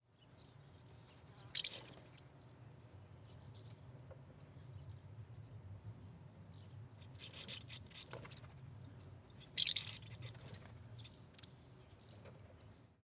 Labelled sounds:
Common House Martin (Delichon urbicum)
- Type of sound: begging call, flight call
- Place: Arrondissement de Tulle (near Salon-la-Tour), Corrèze, Nouvelle-Aquitaine, France
- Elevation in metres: 400
- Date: 2023-07-10 15:00